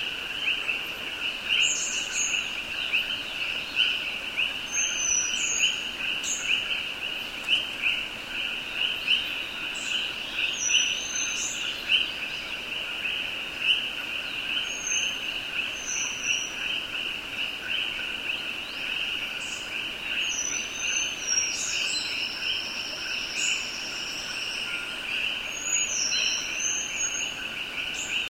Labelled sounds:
Bundok Flycatcher (Ficedula luzoniensis)
- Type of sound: song